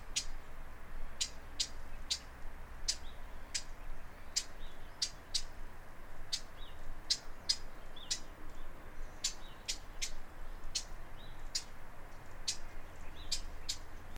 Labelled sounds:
Marsh Wren (Cistothorus palustris)
- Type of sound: call